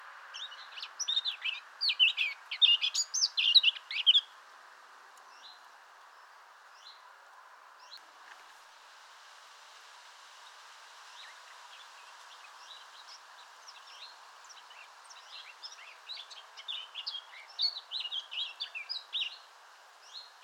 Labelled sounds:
Eurasian Blackcap (Sylvia atricapilla)
- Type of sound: call, song
- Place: Sausset Park (near Aulnay-sous-Bois), Seine-Saint-Denis, Île-de-France, France
- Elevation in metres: 70
- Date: 2022-04-20 17:30